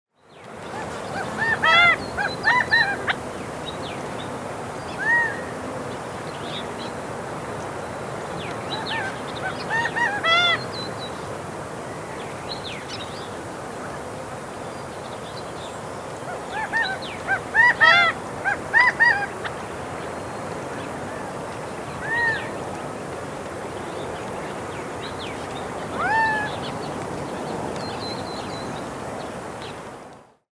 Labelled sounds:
Gambel's Quail (Callipepla gambelii)
- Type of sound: call, song
- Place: bird feeders on Foothills Road, Portal, Arizona, United States
- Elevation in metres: 1400
- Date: 2015-03-31 16:03
- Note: hidden in bushes near bird feeders, numerous Gambel's Quail present